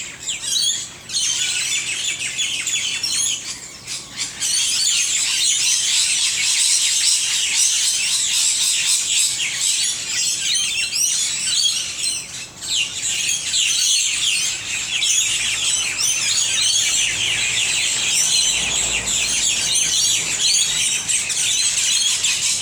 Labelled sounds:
Common Myna (Acridotheres tristis)